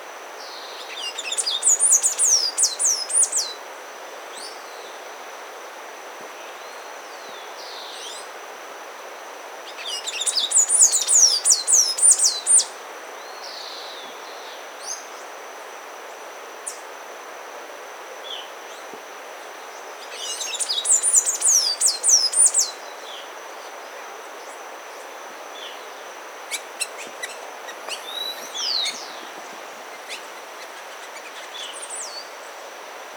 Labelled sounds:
Palm Tanager (Thraupis palmarum)
- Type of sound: song
- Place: Ukuku Rural Lodge, Juntas, Ibague, Tolima, Colombia @ (4.5585, -75.3275), Colombia
- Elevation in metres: 1900
- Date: 2020-02-14 16:30